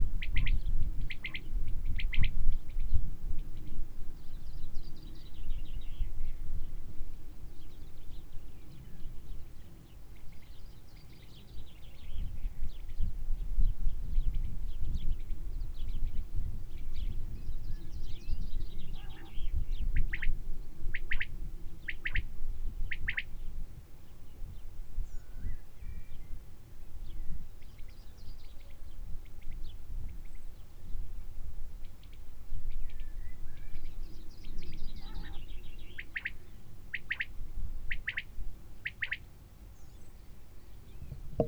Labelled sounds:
Common Quail (Coturnix coturnix)
- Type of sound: song
- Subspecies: conturbans
- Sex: male
- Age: adult
- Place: CAC3, São Bartolomeu de Regatos, Portugal
- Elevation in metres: 260
- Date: 2023-07-21 17:39